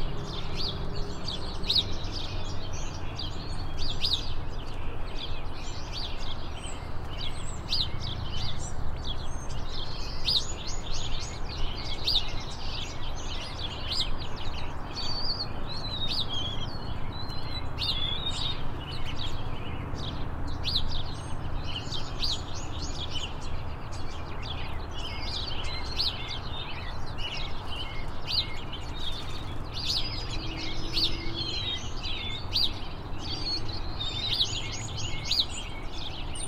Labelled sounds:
Golden-crowned Sparrow (Zonotrichia atricapilla)
- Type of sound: song